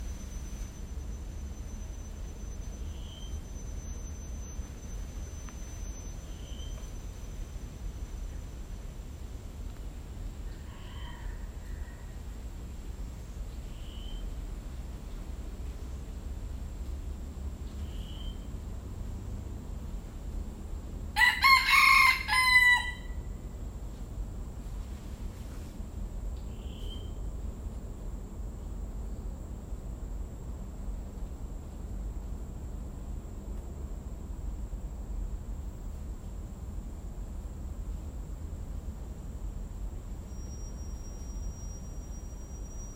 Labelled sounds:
Red Junglefowl (Gallus gallus)
- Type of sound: song
- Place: Bukit Batok Nature Park, Singapore
- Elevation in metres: 70
- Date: 2019-05-28 11:34